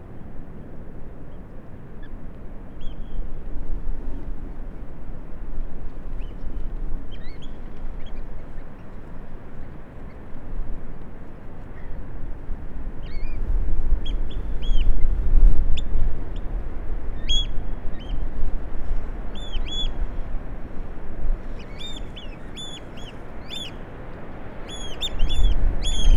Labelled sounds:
Eurasian Oystercatcher (Haematopus ostralegus)